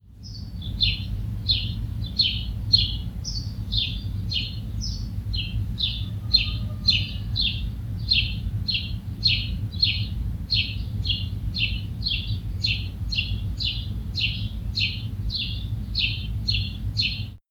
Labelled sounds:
House Sparrow (Passer domesticus)
- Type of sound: song
- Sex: male
- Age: adult
- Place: Gemeinde Frauenkirchen (near Frauenkirchen), Neusiedl am See, Burgenland, Austria
- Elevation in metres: 120
- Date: 2021-06-19 04:30